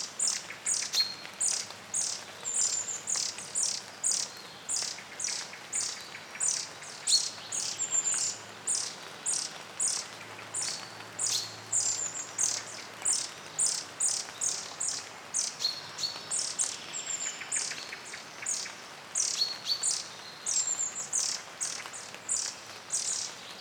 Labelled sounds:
Long-tailed Tit (Aegithalos caudatus)
- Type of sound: call